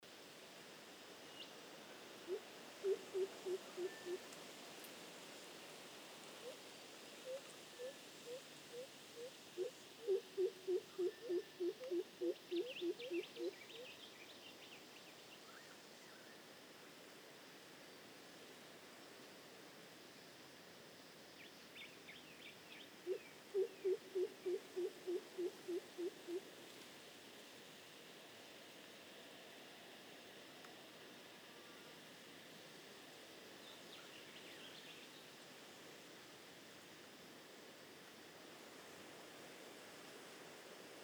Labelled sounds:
Pheasant Coucal (Centropus phasianinus)
- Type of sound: call
- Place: Brisbane Water National Park, New South Wales, Australia
- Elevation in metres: 160
- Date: 2013-12-15 19:00
- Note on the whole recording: Two pheasant coucals calling. Microphone left in the heath up on a hill for an hour while I walked further and sat about a km away from the microphone